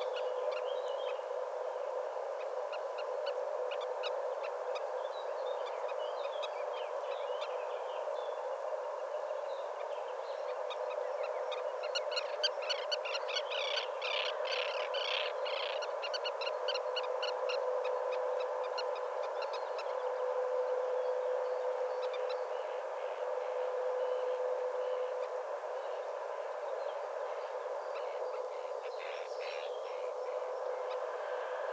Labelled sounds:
Common Tern (Sterna hirundo)